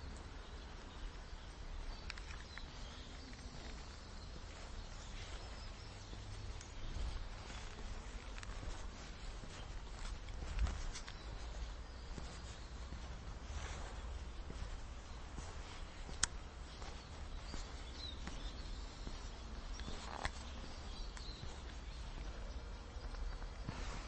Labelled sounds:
Eurasian Siskin (Spinus spinus)